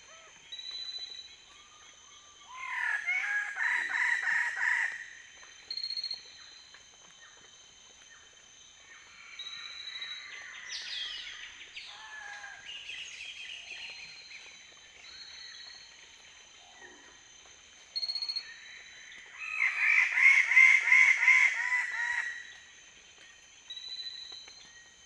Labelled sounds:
Standardwing (Semioptera wallacii)
- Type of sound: song